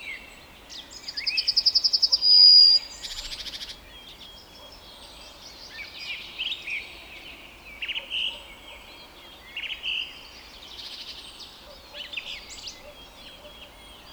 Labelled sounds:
Yellowhammer (Emberiza citrinella)
- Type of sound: song